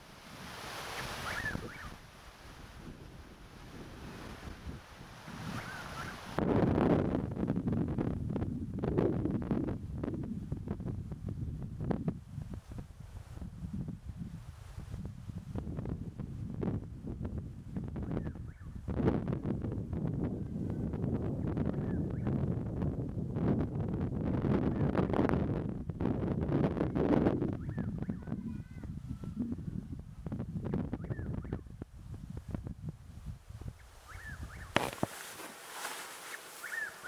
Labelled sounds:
Chuck-will's-widow (Antrostomus carolinensis)
- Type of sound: song